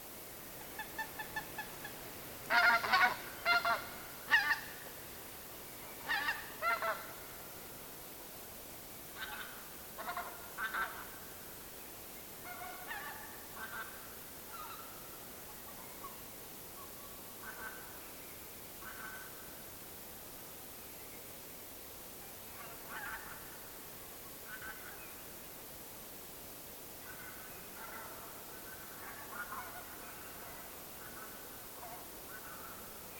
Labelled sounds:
Taiga Bean Goose (Anser fabalis)
- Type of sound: call
- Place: Paistanoja, Nousiainen, Southwest Finland, Finland
- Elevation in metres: 60
- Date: 2020-03-20 05:57